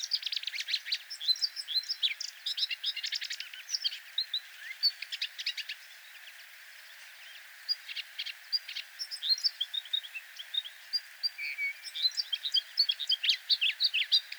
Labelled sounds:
Lawrence's Goldfinch (Spinus lawrencei)